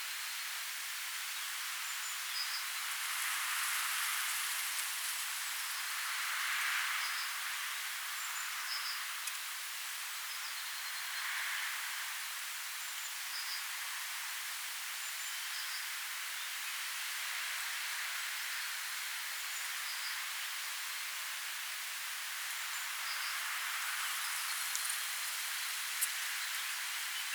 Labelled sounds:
Eurasian Blue Tit (Cyanistes caeruleus)
- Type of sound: song